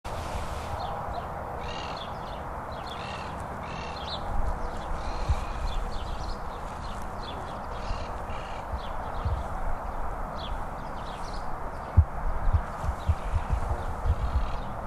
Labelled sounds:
Monk Parakeet (Myiopsitta monachus)
- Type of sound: call
- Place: paseo de san juan de aznalfarache, sevilla, andalucía, Spain
- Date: 2015-02-13